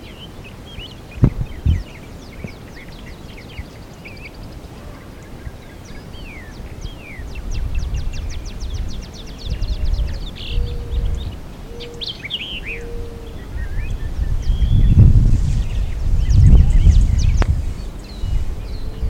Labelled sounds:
White-eyed Vireo (Vireo griseus)
- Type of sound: song